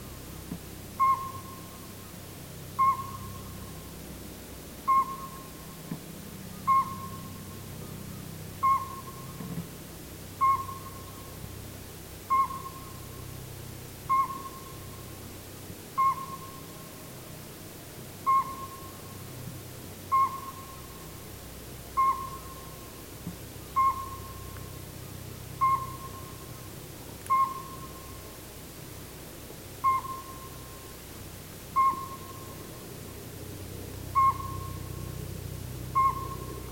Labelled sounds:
Northern Pygmy Owl (Glaucidium californicum)
- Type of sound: call